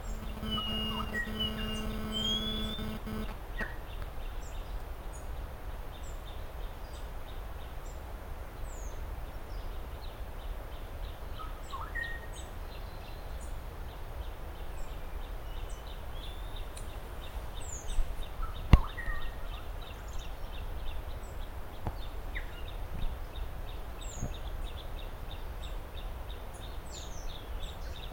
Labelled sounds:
Grey-headed Nigrita (Nigrita canicapillus)
- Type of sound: song
- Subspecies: diabolicus
- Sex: male
- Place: Castle Lodge Mount Kenya, Kenya
- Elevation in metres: 2100
- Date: 2023-04-04 16:00